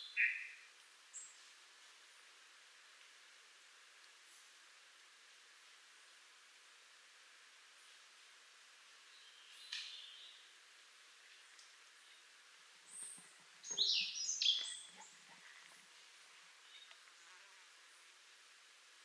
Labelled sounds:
Orange-billed Nightingale-Thrush (Catharus aurantiirostris)
- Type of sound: song